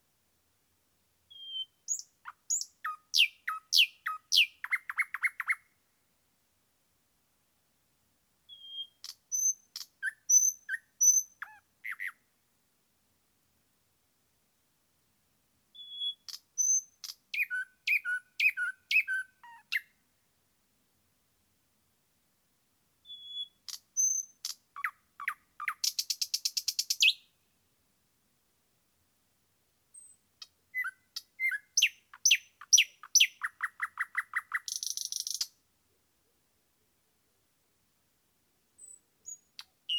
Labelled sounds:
Thrush Nightingale (Luscinia luscinia)
- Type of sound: song